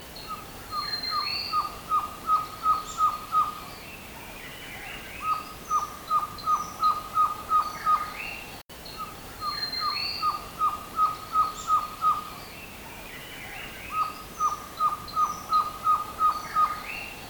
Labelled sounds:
Bar-tailed Trogon (Apaloderma vittatum)
- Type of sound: song
- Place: Kimhandu Hill, Kipalu camp, Uluguru South F.R, Morogoro Region, Tanzania
- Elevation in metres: 2145
- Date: 1993-10-22 05:55
- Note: One simple sequence repeated twice